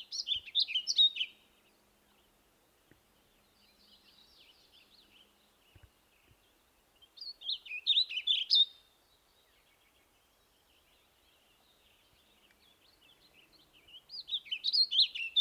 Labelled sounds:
Warbling Vireo (Vireo gilvus)
- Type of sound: song